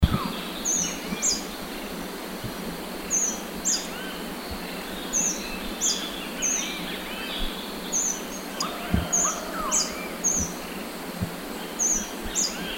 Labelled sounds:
Scale-throated Hermit (Phaethornis eurynome)
- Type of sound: song
- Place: APA Capivari Monos, São Paulo, SP, Brazil
- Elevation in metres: 700
- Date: 2010-09-20 07:00